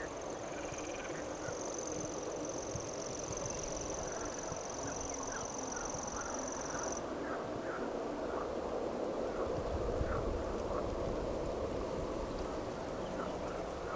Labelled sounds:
Common Grasshopper Warbler (Locustella naevia)
- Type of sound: song